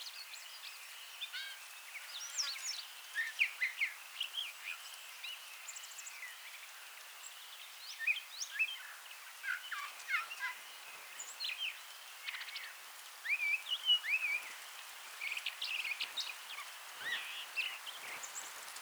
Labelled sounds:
Brown Thrasher (Toxostoma rufum)
- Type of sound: song